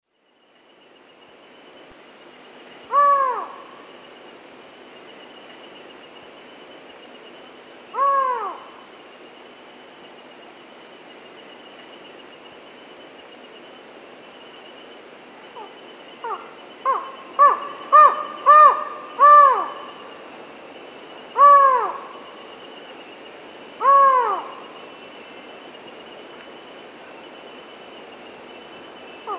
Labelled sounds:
Collared Forest Falcon (Micrastur semitorquatus)
- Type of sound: song
- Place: PN Iguazu-Sendero Macuco, Misiones, Argentina
- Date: 1992-11-30